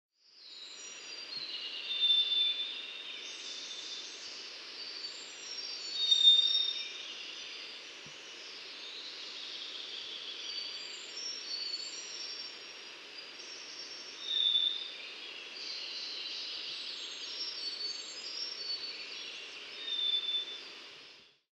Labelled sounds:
White's Thrush (Zoothera aurea)
- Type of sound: song
- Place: Oketo Lake forest, Hokkaido, Japan
- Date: 2015-06-02 4:30